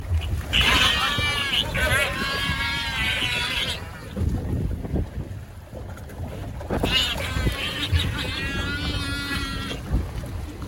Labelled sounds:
Shy Albatross (Thalassarche cauta)
- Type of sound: call
- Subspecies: steadi
- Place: Stewart Island, Southland, New Zealand
- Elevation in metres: 0
- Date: 2020-02-01 10:00